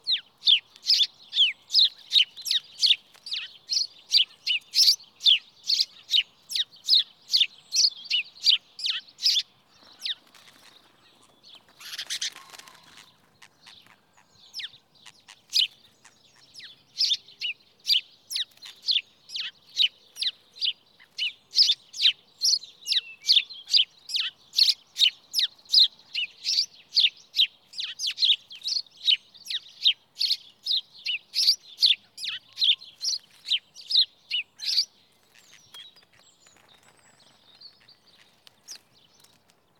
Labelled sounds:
House Sparrow (Passer domesticus)
- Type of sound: call, song
- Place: Askö, Västerås, Sweden
- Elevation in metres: 10
- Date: 2015-04-28 07:02
- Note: Continous singing from a bird in a thick shrubbery, one of a small group of birds. At 0:10 fighting with another bird